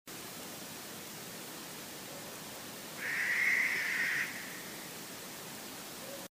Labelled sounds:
Australian Masked Owl (Tyto novaehollandiae)
- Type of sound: territorial call
- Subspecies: novaehollandiae
- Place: Jarrahdale, Australia
- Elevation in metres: 200
- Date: 2012-06-02 20:18
- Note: Individual gave 6 scream calls